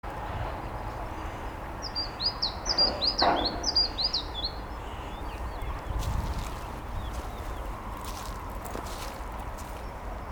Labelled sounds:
Common Chiffchaff (Phylloscopus collybita)
- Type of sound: song
- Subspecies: tristis
- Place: Purovsky District, Yamalo-Nenets Autonomous Okrug, Russian Federation
- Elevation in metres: 60
- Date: 2018-06-06 02:30